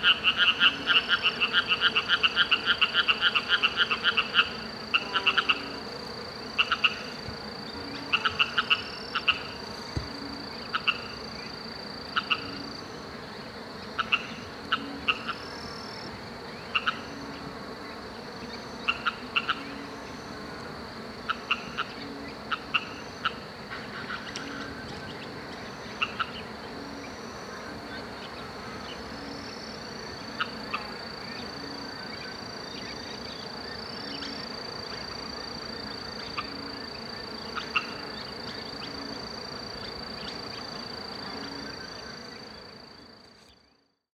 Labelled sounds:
Broad-palmed Frog (Litoria latopalmata)
- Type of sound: advertisement call